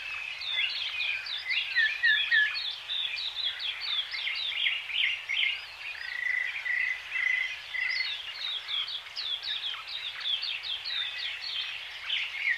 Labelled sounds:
Pale White-eye (Zosterops flavilateralis)
- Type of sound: song
- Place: Masai Lodge Nairobi, Kenya
- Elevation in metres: 1500
- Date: 2011-11-22 06:00